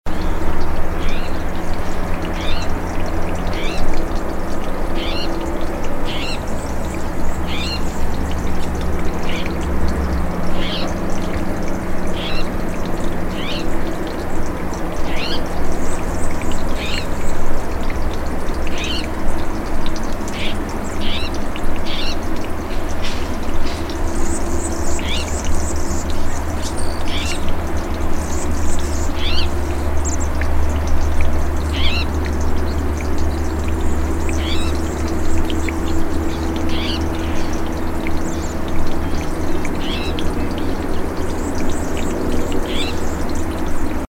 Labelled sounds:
Spotted Towhee (Pipilo maculatus)
- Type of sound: Recorded on a Marantz PMD661 recorder using a Sennheiser ME66 microphone. playback-used:no